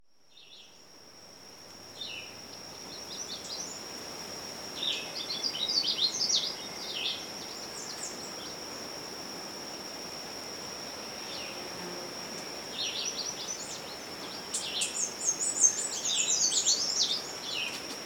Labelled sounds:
Canada Warbler (Cardellina canadensis)
- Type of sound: song
- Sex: male
- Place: Afton Road, North Marsh, Canada
- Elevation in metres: 10
- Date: 2021-08-13 07:53
- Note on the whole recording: Some wind noise